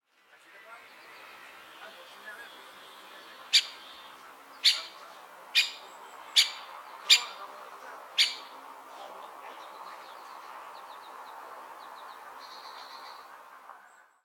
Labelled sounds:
White-winged Woodpecker (Dendrocopos leucopterus)
- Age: adult
- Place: Zeravshon Nature Reserve, Jomboy District, Samarkand Province, Uzbekistan
- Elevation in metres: 750
- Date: 2024-02-11 09:00